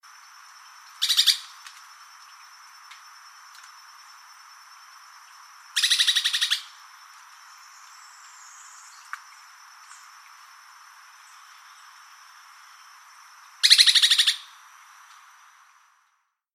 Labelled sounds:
Zeledon's Antbird (Percnostola zeledoni)
- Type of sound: call
- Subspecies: berlepschi
- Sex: male
- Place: Un Poco del Choco, Pichincha, Ecuador
- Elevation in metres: 1200
- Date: 2014-11-23 07:30
- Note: around an antswarm